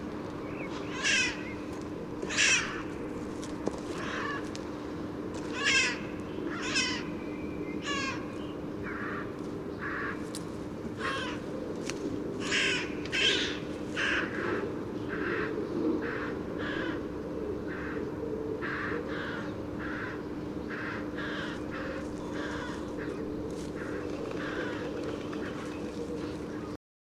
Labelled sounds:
Rook (Corvus frugilegus)